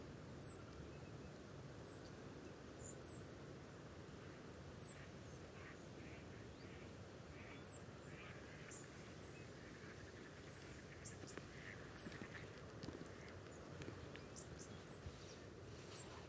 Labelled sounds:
European Robin (Erithacus rubecula)
- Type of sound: call
- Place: Arrondissement de Rochefort (near Moëze), Charente-Maritime, Nouvelle-Aquitaine, France
- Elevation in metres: 0
- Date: 2020-10-24
- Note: siffle